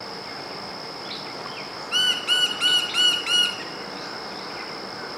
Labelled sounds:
Rufous Woodpecker (Micropternus brachyurus)
- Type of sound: call
- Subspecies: jerdonii
- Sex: female
- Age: adult
- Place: Wayanad (near Mananthavady), Kerala, India
- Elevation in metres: 750
- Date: 2023-10-22 06:50
- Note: A beautiful sighting! Heard from trees in a mixed canopy of trees, both natural and agricultural. The bird kept calling for some time before eventually flying out into the open and perching on a distant dry tree, from which it called a few times before flying into a dense thicket close to a rubber plantation. The photographic media obtained is quite poor due to the far distance and high fog, but enough to confirm the identity as a female (no red malar patch.) The audio is not heavily edited, barring a few corrections in loudness